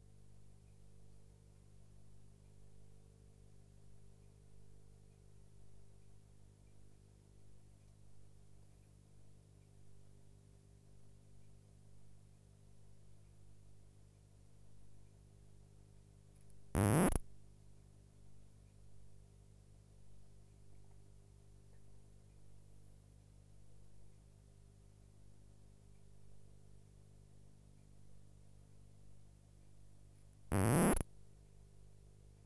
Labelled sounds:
Poecilimon lodosi
- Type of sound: calling song
- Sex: male
- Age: adult
- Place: Manisa, Sipil Dagh Milli Parki (ca. 5 km südl. Manisa) (27° 26' E, 38° 33' N), elev. 1200 m, coll. K.-G. Heller, location: loc_HEL01002, Turkey
- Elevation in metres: 1200
- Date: 2001-06-06
- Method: studio recording
- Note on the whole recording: original filename: POLO0103.wav, oft Silben mit "Doppelende"